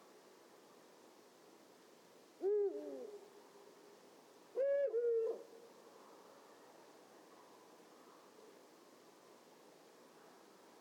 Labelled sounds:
Eurasian Eagle-Owl (Bubo bubo)
- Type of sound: song